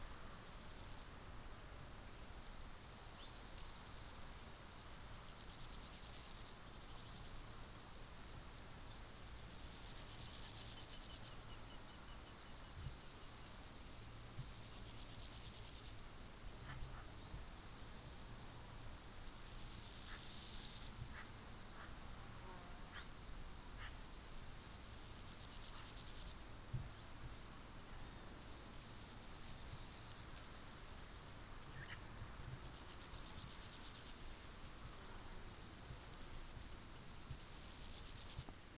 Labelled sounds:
Meadow Grasshopper (Pseudochorthippus parallelus)
- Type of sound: calling song
- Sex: male
- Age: adult
- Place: Bretagne, Crozon, Bouis, France
- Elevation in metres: 30
- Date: 1992-07-26 10:00
- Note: enkele exx., social: mm